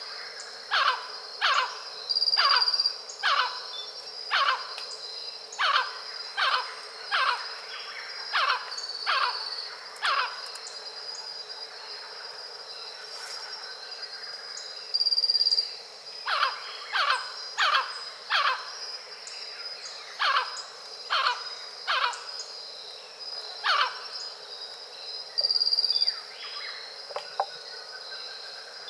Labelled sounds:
Southern Mealy Amazon (Amazona farinosa)
- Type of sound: song